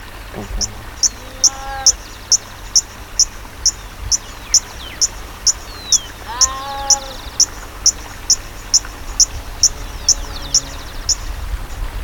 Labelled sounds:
Sparkling Violetear (Colibri coruscans)
- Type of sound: call
- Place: KM marker 183 on old road to Cochabamba, beyond Siberia, Bolivia
- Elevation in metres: 183
- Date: 2003-02-21 15:40
- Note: Perch height 2 m. Distance to mike: 5 m. several calls coming from group of three birds. Habitat: Polylepis, Roadside, Scrub. Ref: BOL01A192